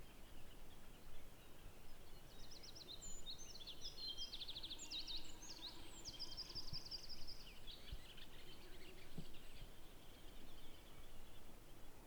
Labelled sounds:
Eurasian Wren (Troglodytes troglodytes)
- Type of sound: song
- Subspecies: islandicus
- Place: Laugarvatn, Southern Region, Iceland
- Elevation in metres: 100
- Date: 2019-05-04 07:30